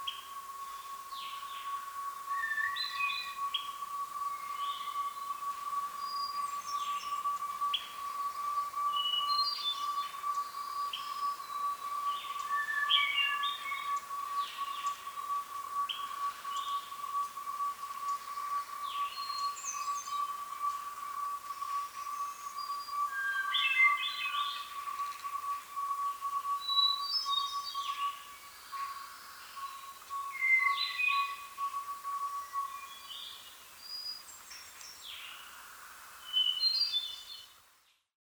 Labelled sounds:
Northern Saw-whet Owl (Aegolius acadicus)
- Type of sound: song